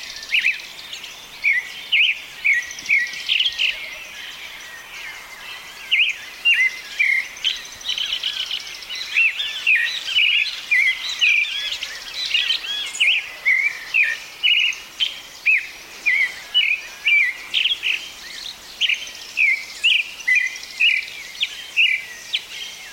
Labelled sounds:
Creamy-bellied Thrush (Turdus amaurochalinus)
- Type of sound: song